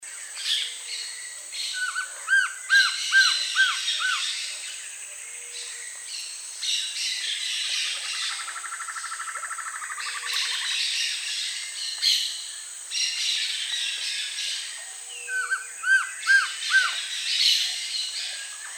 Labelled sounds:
Collared Trogon (Trogon collaris)
- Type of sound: song
- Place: Cocha Yarina, Rio Napo, Loreto, Peru
- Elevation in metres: 100
- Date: 2013-12-26 10:30